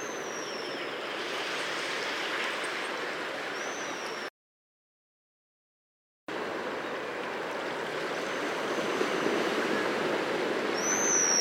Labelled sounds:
Pigeon Guillemot (Cepphus columba)